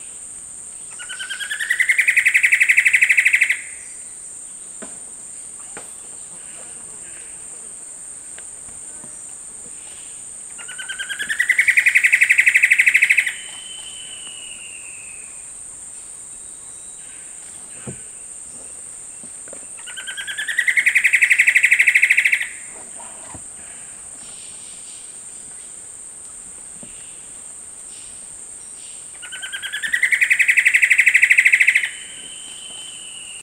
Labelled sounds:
Plumbeous Antbird (Myrmelastes hyperythrus)
- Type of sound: song